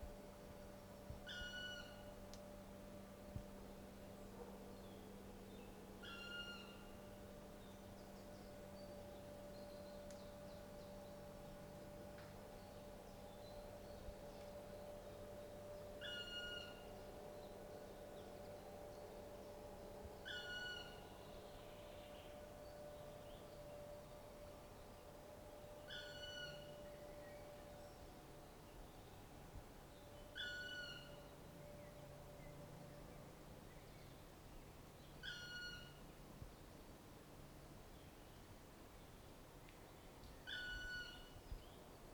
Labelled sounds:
Black Woodpecker (Dryocopus martius)
- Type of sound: call
- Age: juvenile
- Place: Carneville, Manche, Normandie, France
- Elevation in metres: 120
- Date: 2020-05-27 21:00